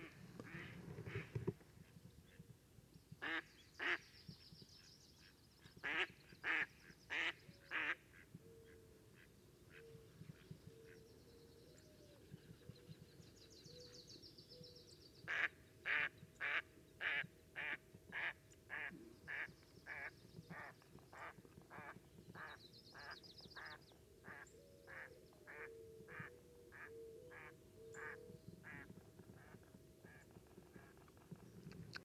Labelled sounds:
Mexican Duck (Anas diazi)
- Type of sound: call